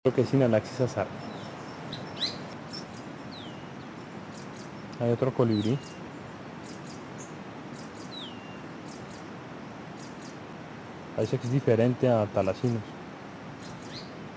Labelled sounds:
Azara's Spinetail (Synallaxis azarae)
- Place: PNN Picachos, río Pato cuenca alta, Colombia
- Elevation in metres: 1300
- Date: 1997-11-01